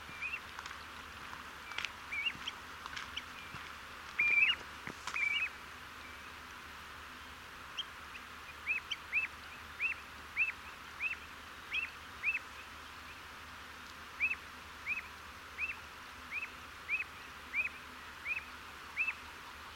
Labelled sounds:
Common Ringed Plover (Charadrius hiaticula)
- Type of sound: call, flight call
- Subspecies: psammodromus
- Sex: female
- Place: Ny-Ålesund, Svalbard, Norway
- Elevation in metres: 10
- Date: 2014-07-07 21:00
- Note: Zoom H6 Telinga stereo Breeding birds